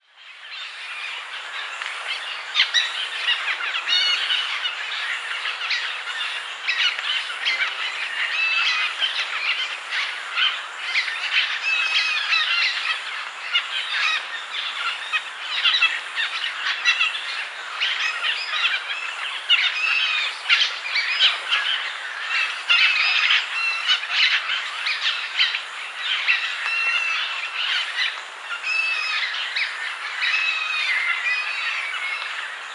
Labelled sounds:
Black Bulbul (Hypsipetes leucocephalus)
- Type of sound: call, song
- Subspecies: psaroides
- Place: Pothana, Annapurna (near Dhampus), Kaski, Gandaki Province, Nepal
- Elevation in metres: 2000
- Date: 2023-10-28 07:44